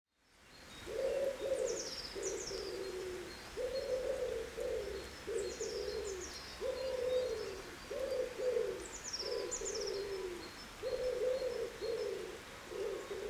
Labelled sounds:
Common Wood Pigeon (Columba palumbus)
- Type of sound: song
- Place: L'âne qui vole (near Cordes-sur-Ciel), Tarn, Occitanie, France
- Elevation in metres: 180
- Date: 2023-03-04 12:50